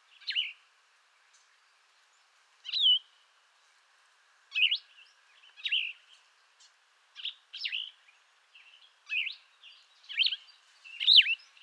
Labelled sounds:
Plumbeous Vireo (Vireo plumbeus)